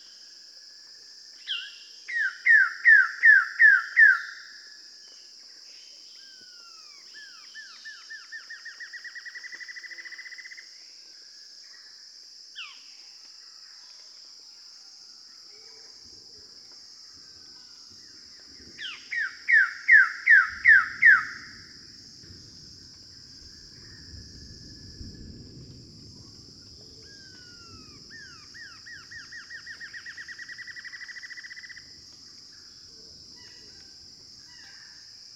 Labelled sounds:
Wilson's Bird-of-paradise (Diphyllodes respublica)
- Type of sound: song